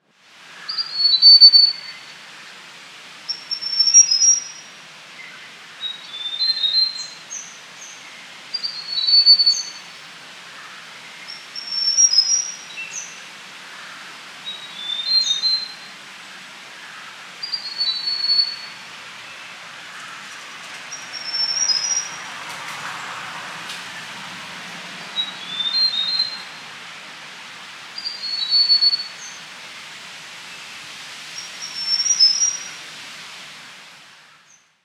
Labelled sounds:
Mountain Tailorbird (Phyllergates cucullatus)
- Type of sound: song
- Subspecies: cinereicollis
- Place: Silau Silau trail, Mount Kinabalu, Sabah, Borneo, Malaysia
- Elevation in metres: 1600
- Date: 2011-11-04 08:30